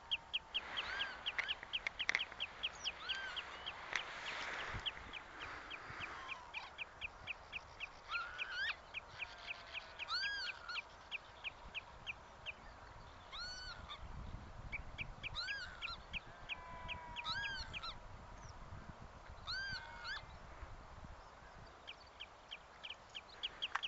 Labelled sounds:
Common Redshank (Tringa totanus)
- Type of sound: alarm call